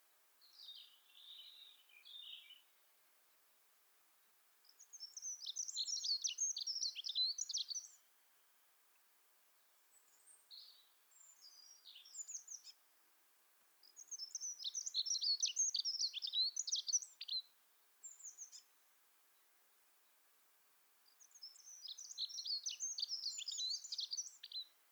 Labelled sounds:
Dunnock (Prunella modularis)
- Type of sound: song